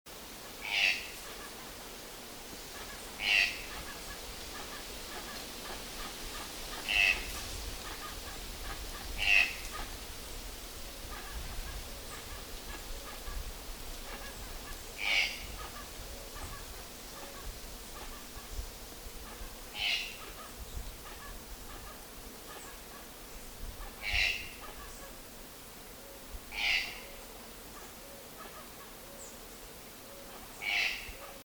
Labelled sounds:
Green-billed Toucan (Ramphastos dicolorus)
- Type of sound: song
- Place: Atibaia, São Paulo, Brazil
- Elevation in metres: 800
- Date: 2014-08-08 13:30